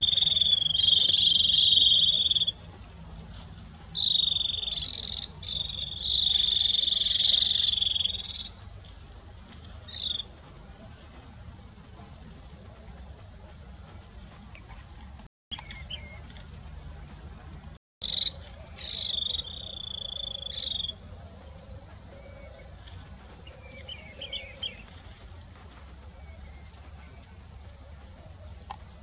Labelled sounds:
Fulvous Babbler (Argya fulva)
- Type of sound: song
- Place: Djanet, Wilaya d'Illizi, Algeria
- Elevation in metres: 1000
- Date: 2018-12-09 09:27